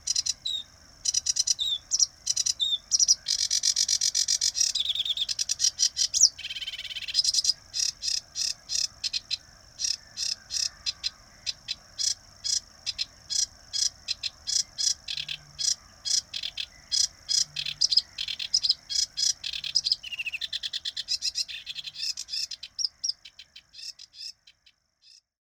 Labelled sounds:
Sedge Warbler (Acrocephalus schoenobaenus)
- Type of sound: song